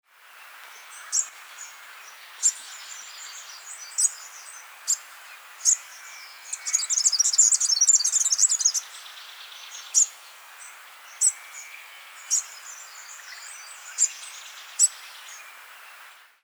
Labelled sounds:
Regal Sunbird (Cinnyris regius)
- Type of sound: call, song
- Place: Mgahinga National Park, Kisoro, Uganda
- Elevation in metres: 2400
- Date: 2015-02-24 05:59